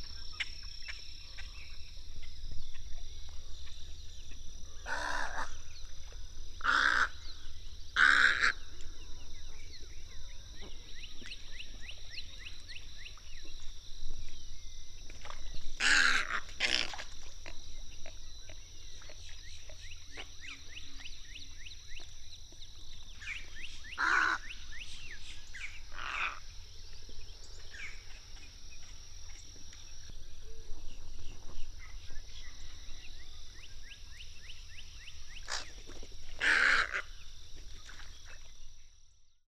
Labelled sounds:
Snowy Egret (Egretta thula)
- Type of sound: call